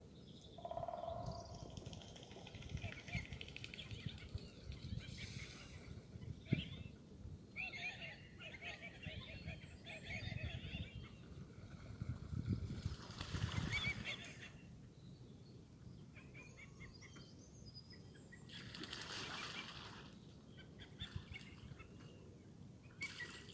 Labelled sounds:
Common Pochard (Aythya ferina)
- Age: adult
- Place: Lektorsstigen (near Stockholm), Stockholm Municipality, Stockholms län, Sweden
- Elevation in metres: 10
- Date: 2023-04-23 08:30
- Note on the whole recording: 8 male Common Pochards were chasing 4 females.Uncertain if both sexes were giving sounds